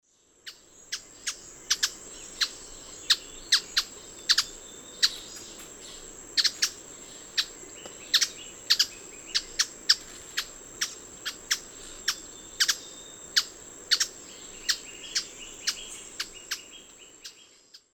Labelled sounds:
Slaty Spinetail (Synallaxis brachyura)
- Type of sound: call
- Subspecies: chapmani
- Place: Manabí: Río Ayampe, Ecuador
- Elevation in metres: 50